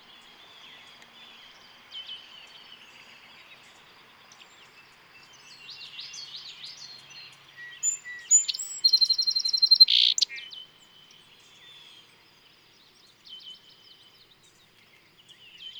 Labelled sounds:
Song Sparrow (Melospiza melodia)
- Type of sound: song